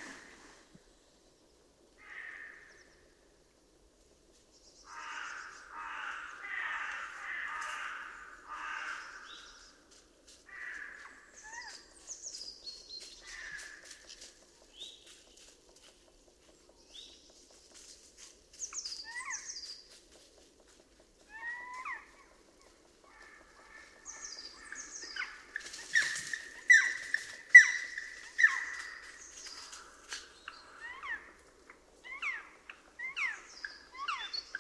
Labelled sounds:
Black Woodpecker (Dryocopus martius)
- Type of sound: call